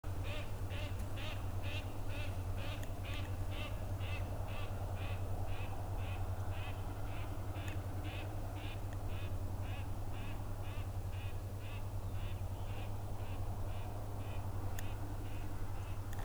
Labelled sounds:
Eurasian Teal (Anas crecca)
- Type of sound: flight call
- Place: Surgutsky District, Khanty-Mansiyskiy avtonomnyy okrug, Russian Federation
- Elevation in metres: 60
- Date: 2018-05-28 23:30